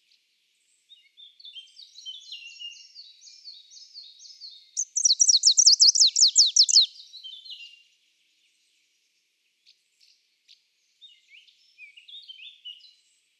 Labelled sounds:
Greenish Warbler (Phylloscopus trochiloides)
- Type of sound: song